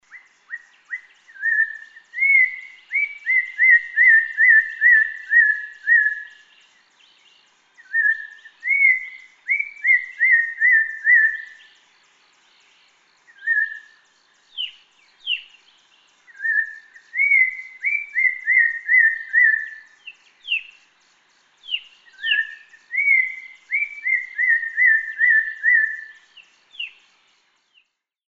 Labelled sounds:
Chestnut-hooded Laughingthrush (Pterorhinus treacheri)
- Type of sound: song
- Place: Area around Rafflesia Centre, Crocker Range, Sabah, Borneo, Malaysia
- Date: 2017-02-02 06:15